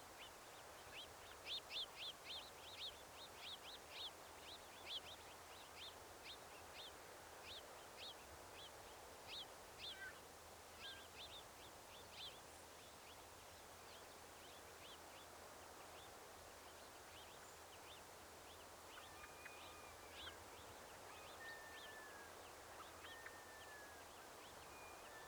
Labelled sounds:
House Sparrow (Passer domesticus)
- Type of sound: flight call